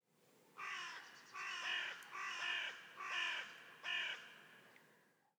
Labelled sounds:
Carrion Crow (Corvus corone)
- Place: Arrondissement de Confolens (near Pressignac), Charente, Nouvelle-Aquitaine, France
- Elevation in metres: 220
- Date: 2021-07-23 07:00